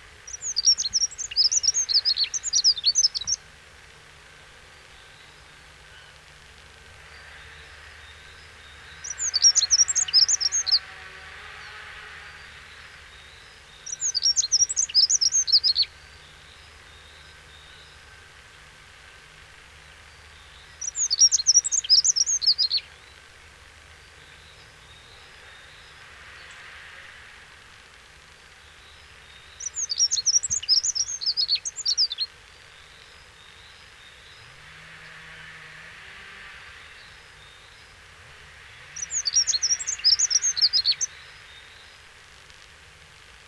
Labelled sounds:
Dunnock (Prunella modularis)